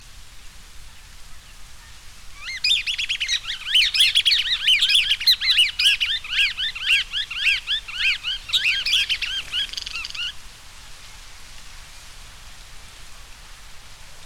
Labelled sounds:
Chapada Flycatcher (Guyramemua affine)
- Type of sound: duet
- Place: Chapada dos Guimaraes, Mato Grosso, Brazil
- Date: 2005-07-19 16:30
- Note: ID certainty 100%. (Archiv. tape 371 side B track 16 seq. B)